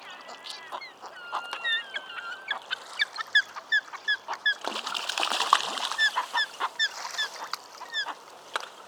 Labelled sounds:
Glaucous Gull (Larus hyperboreus)
- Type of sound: call, flight call, song
- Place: Grundarfjörður, Iceland
- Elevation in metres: 0
- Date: 2018-07-17 22:00